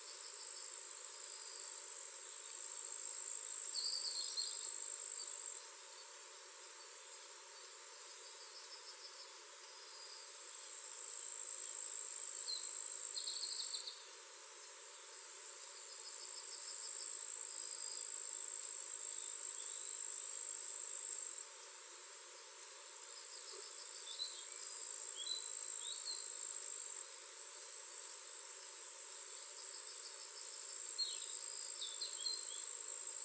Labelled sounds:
European Robin (Erithacus rubecula)
- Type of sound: song